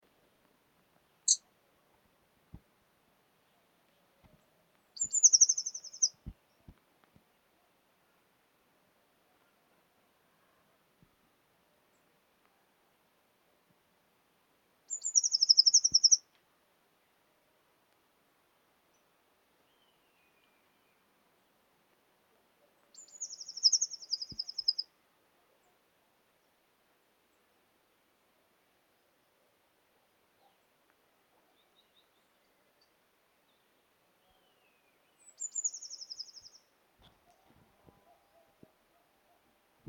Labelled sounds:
Eurasian Blue Tit (Cyanistes caeruleus)
- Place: Sierra de Béjar (near Candelario), Salamanca, Castilla y León, Spain
- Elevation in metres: 1240
- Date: 2022-01-11 11:00